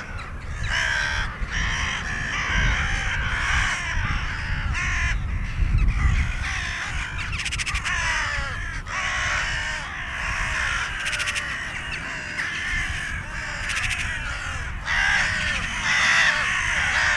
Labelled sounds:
Carrion Crow (Corvus corone)
- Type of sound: call